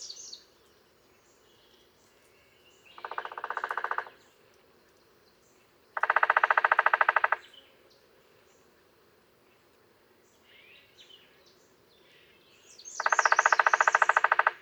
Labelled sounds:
Downy Woodpecker (Dryobates pubescens)
- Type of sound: drumming